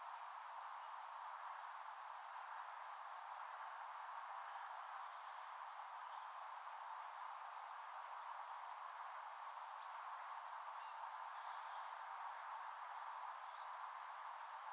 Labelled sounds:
Eurasian Jay (Garrulus glandarius)
- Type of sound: call